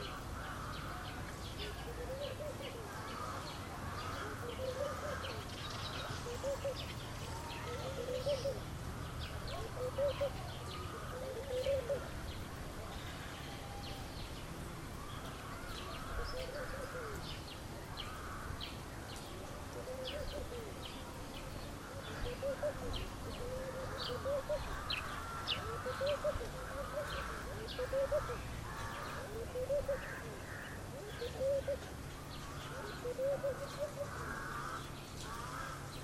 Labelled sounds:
Laughing Dove (Spilopelia senegalensis)
- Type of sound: song
- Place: Bujumbura, Buterere, Bujumbura Mairie, Burundi
- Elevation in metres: 800
- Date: 2013-04-14 13:30